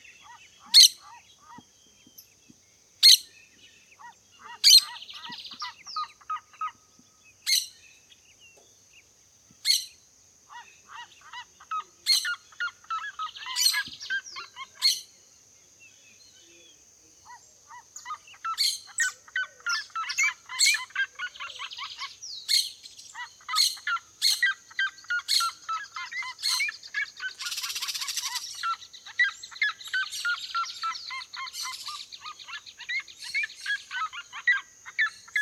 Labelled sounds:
Red-legged Seriema (Cariama cristata)
- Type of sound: song
- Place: Recanto do Rachado, Pouso Alto, Minas Gerais, Brazil
- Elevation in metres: 1000
- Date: 2024-03-10 07:25